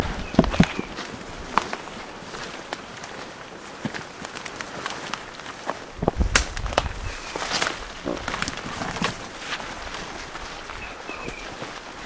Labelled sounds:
Equatorial Antpitta (Grallaria saturata)
- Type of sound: song
- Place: Cerro Toledo, PN Podocarpus, (2921 m), Loja, Ecuador
- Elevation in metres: 2900
- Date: 2020-02-04 10:34